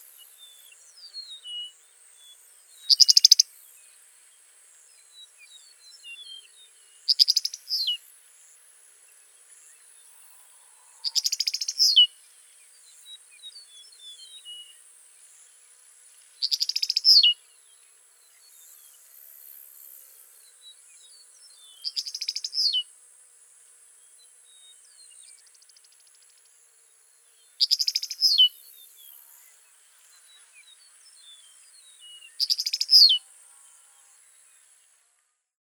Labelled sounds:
Eastern Meadowlark (Sturnella magna)